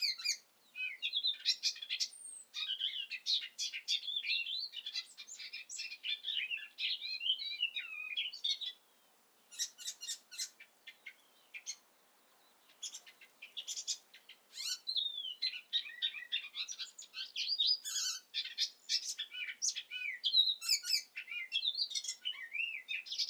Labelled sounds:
Icterine Warbler (Hippolais icterina)
- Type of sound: song